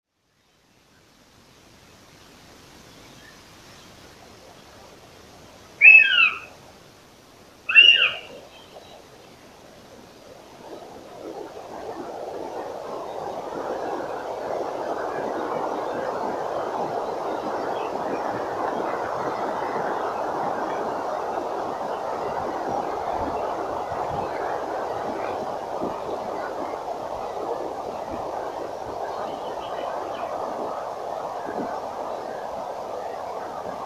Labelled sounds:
Northern Goshawk (Accipiter gentilis)
- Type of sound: begging call
- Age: juvenile
- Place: Dabravata, Strelcha, Pazardzhik Province, Bulgaria
- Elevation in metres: 550
- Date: 2016-06-14 17:33